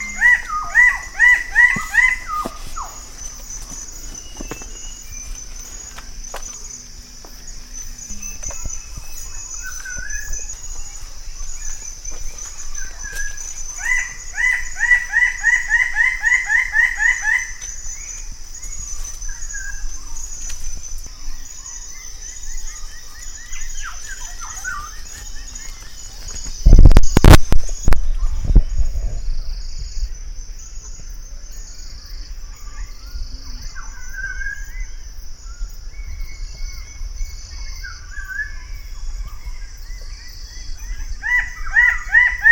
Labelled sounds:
Wilson's Bird-of-paradise (Diphyllodes respublica)
- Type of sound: call, song
- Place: Waigeo Selatan, Kabupaten Raja Ampat, Papua Barat, Indonesia
- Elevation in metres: 110
- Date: 2017-10-12 07:00